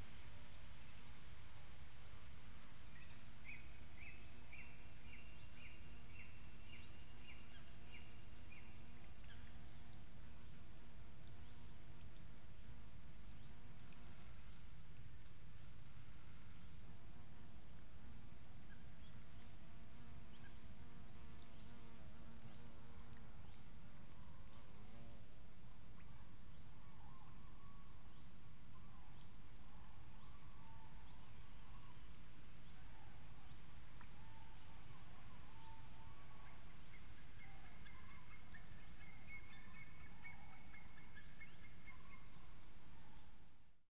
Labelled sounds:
Greater Spotted Eagle (Clanga clanga)